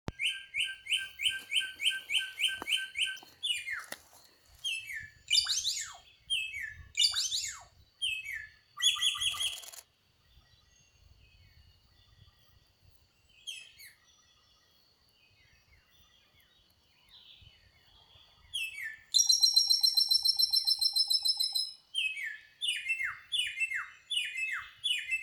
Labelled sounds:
Bare-throated Whistler (Pachycephala nudigula)
- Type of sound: song
- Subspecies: nudigula
- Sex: male
- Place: Kelimutu, Kabupaten Ende, Nusa Tenggara Timur, Indonesia
- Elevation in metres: 1600
- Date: 2017-10-14 04:56